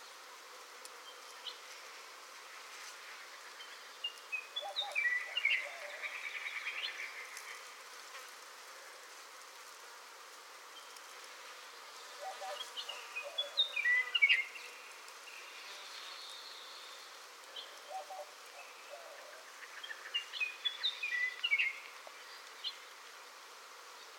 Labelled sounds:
Scott's Oriole (Icterus parisorum)
- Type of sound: song